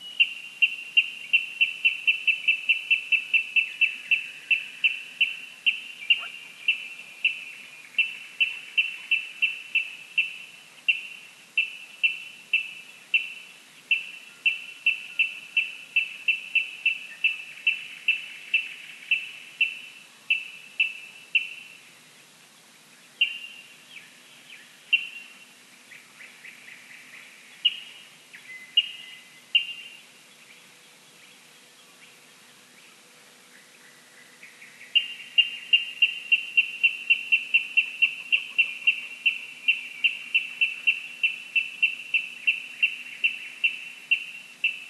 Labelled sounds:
Water Rail (Rallus aquaticus)
- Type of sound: song